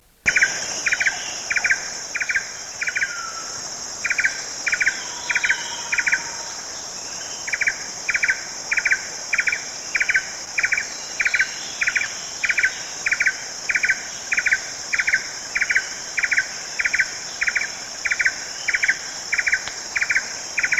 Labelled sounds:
Blue-eared Barbet (Psilopogon duvaucelii)
- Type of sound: song
- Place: Sabah; Danum Valley, Malaysia